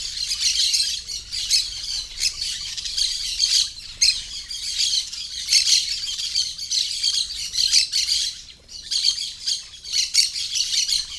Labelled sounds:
Yellow-chevroned Parakeet (Brotogeris chiriri)
- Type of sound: song